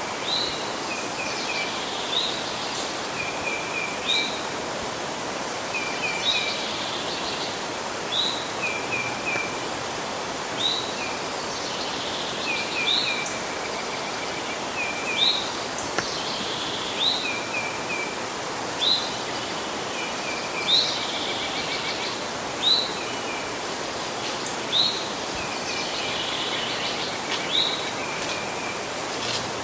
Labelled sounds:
Eastern Towhee (Pipilo erythrophthalmus)
- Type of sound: call